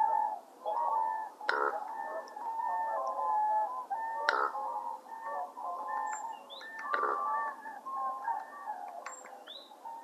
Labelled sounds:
Northern Raven (Corvus corax)
- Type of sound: call